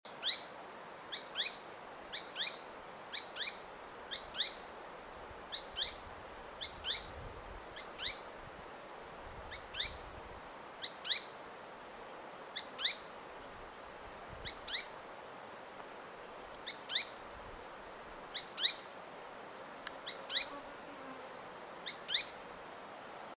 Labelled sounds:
Azara's Spinetail (Synallaxis azarae)
- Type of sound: song
- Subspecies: media
- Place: Plan del Rio Tarqui, Colombia
- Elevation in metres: 1500
- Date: 2021-01-18 15:30